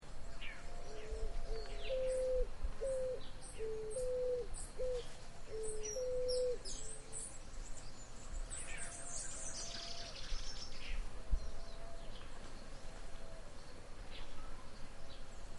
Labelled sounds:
West Peruvian Dove (Zenaida meloda)
- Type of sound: song
- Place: Chaparri Lodge, Lambayeque, Peru
- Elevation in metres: 440
- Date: 2011-05-09 07:31